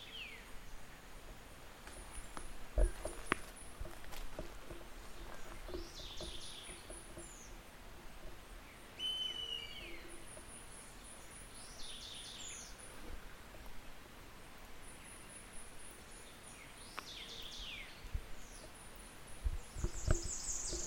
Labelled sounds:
Grey-lined Hawk (Buteo nitidus)
- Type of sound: song